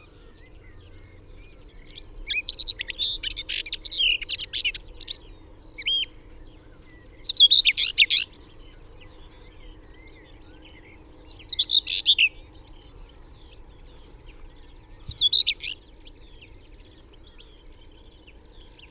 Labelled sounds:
Common Whitethroat (Curruca communis)
- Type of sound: call